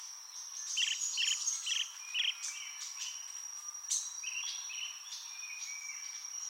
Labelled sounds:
Blue-tailed Bee-eater (Merops philippinus)
- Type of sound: flight call
- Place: Ban Bang Pat Mangroves, Sri Phang Nga Province, Thailand
- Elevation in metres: 10
- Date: 2015-02-09 07:30
- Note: calls from birds flying out of mangrove roost